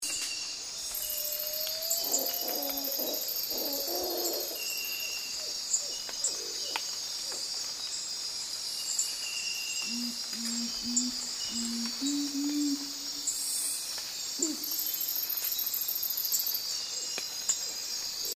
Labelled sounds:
Nocturnal Curassow (Nothocrax urumutum)
- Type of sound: call, song
- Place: Explornapo Lodge, Napo River, Loreto, Peru
- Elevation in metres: 120
- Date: 2012-10-02 03:00